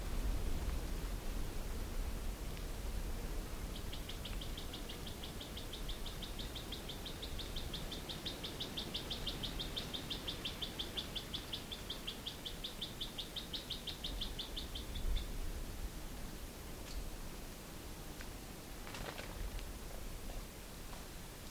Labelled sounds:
White-throated Tyrannulet (Mecocerculus leucophrys)
- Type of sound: song?
- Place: Soatá, Alto Onzaga, Santander, Colombia
- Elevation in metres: 2500
- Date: 2005-10-04 11:14